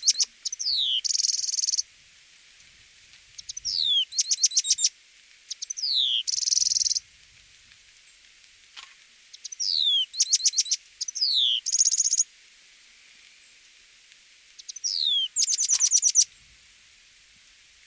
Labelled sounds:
Grass Wren (Cistothorus platensis)